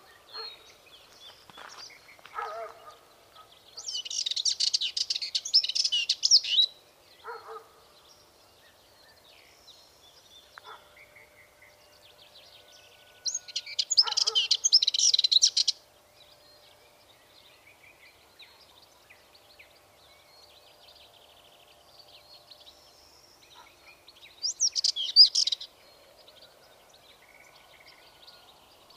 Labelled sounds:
Sardinian Warbler (Curruca melanocephala)
- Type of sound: Song